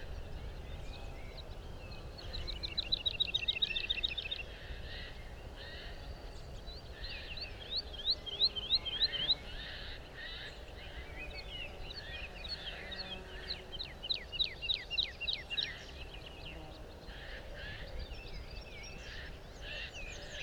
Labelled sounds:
Woodlark (Lullula arborea)
- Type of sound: song